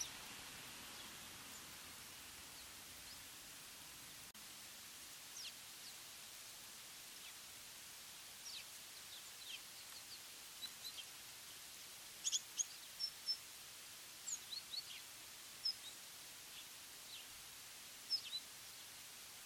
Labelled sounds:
Great Tit (Parus major)
- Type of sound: call